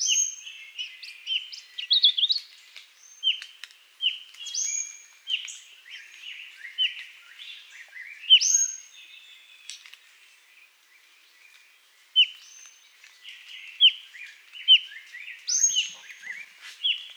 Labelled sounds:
Yellowish Flycatcher (Empidonax flavescens)
- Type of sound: call